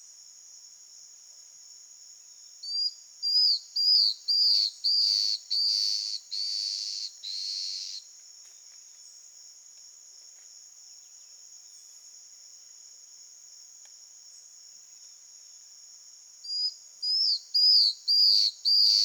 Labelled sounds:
Scaled Antbird (Drymophila squamata)
- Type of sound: song
- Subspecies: squamata
- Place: Camacan, Bahia, Brazil
- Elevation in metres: 190
- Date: 2021-07-17 14:00